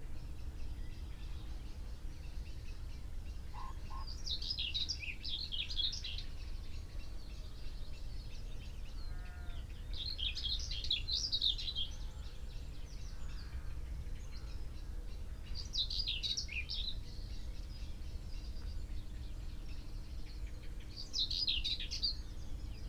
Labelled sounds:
Common Whitethroat (Curruca communis)
- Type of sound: song